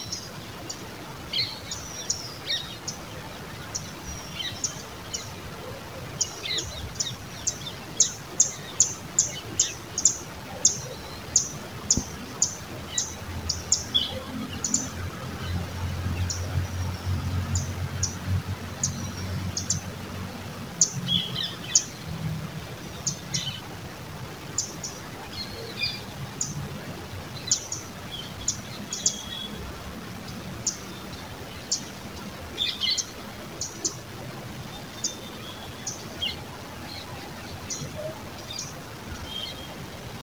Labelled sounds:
Pale-billed Flowerpecker (Dicaeum erythrorhynchos)
- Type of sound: call